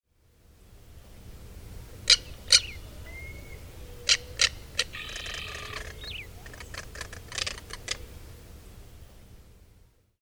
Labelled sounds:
Crested Caracara (Caracara plancus)
- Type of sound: call, song
- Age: adult
- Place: Queimados, Rio de Janeiro, Brazil
- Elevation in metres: 60
- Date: 2020-08-27 08:49
- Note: Vocalizações espontâneas. Grupo de alguns indivíduos alimentando-se de formigas saúvas no solo